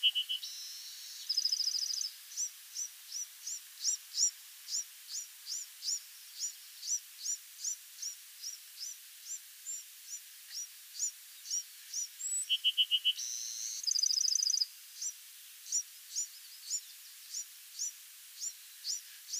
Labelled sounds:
Bewick's Wren (Thryomanes bewickii)
- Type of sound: song